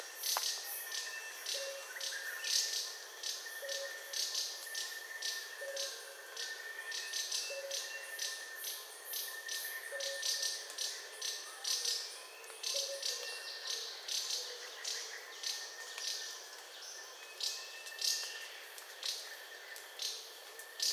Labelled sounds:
White-tailed Ant Thrush (Neocossyphus poensis)
- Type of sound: call
- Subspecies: praepectoralis
- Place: Mainaro, Kibale National Park, Kamwenge, Western Region, Uganda
- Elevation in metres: 1200
- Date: 2013-03-17 08:30